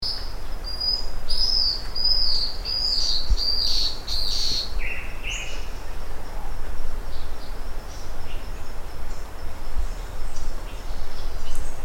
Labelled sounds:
Scaled Antbird (Drymophila squamata)
- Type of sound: song
- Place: Green Trail, Reserva Ecológica de Guapiaçu, RJ, Brazil
- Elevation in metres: 170
- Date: 2014-08-30 09:10
- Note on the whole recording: Extended cut of natural song from bird along Green Trail. Signal amplified several dB